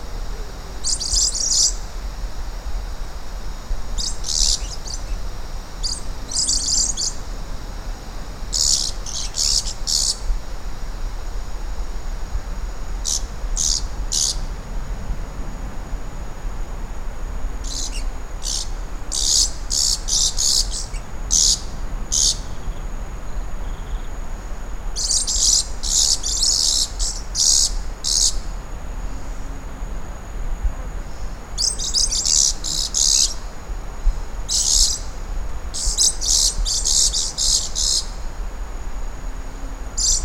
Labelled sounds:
Cardinal Lory (Pseudeos cardinalis)
- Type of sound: perched birds